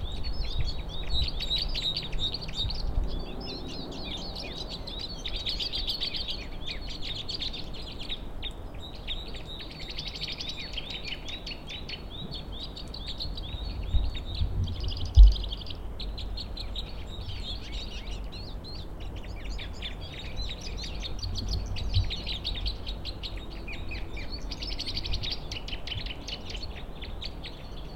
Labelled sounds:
Two-barred Crossbill (Loxia leucoptera)
- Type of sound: song